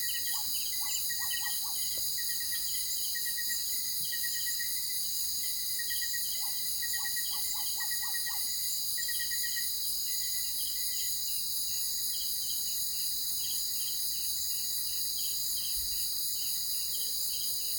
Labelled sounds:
Bates's Nightjar (Caprimulgus batesi)
- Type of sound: song